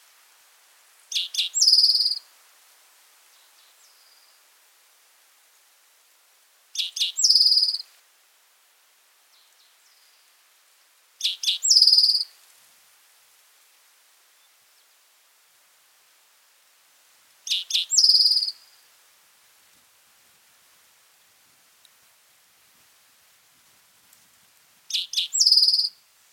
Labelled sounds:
Spotted Towhee (Pipilo maculatus)
- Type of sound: song
- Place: Mosca, Alamosa County, Colorado, United States
- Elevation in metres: 2400
- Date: 2018-04-16 06:07
- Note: A Spotted Towhee at the Zapata Ranch